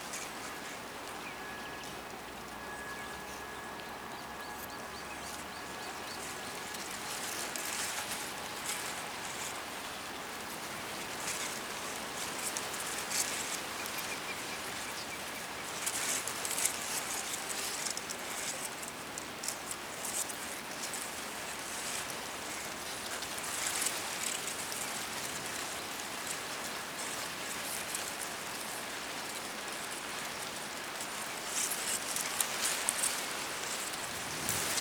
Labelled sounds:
African mole cricket (Gryllotalpa africana)
- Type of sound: calling song